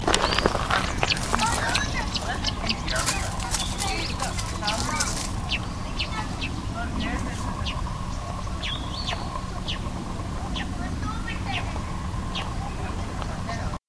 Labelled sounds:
Jungle Bush Quail (Perdicula asiatica)
- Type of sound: Call
- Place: Hampi, India
- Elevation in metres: 450
- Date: 2012-01-28 10:00